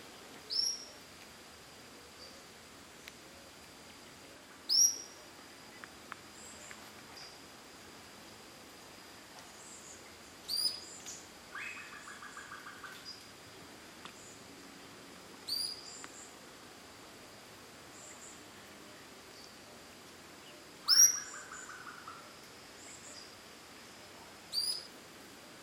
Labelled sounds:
Yellow-olive Flatbill (Tolmomyias sulphurescens)
- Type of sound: song
- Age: adult
- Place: Caturaí-Goiás Rio dos peixes, Brazil
- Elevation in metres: 700
- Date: 2023-05-25 9:05
- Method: in the hand